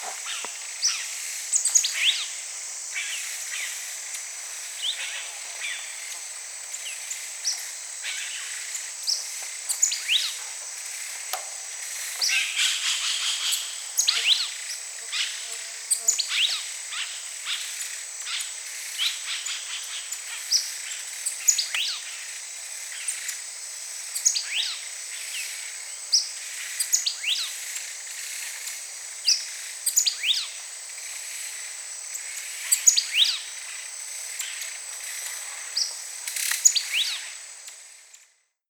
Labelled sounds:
White-lored Euphonia (Euphonia chrysopasta)
- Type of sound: song
- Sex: male
- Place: Sani Lodge, Sucumbíos, Ecuador
- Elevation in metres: 240
- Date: 2019-06-25 09:30